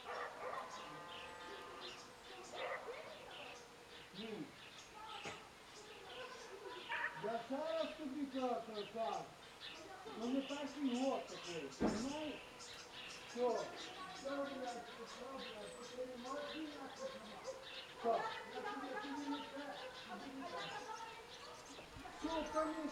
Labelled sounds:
Song Thrush (Turdus philomelos)
- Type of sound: song